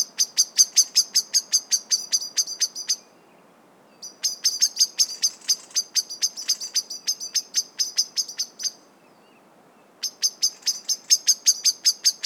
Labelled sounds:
Common Blackbird (Turdus merula)